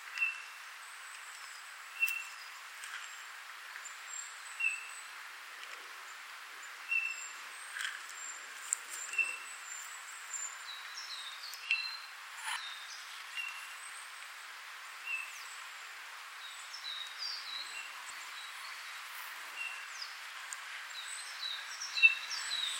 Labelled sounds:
Eurasian Bullfinch (Pyrrhula pyrrhula)
- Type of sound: call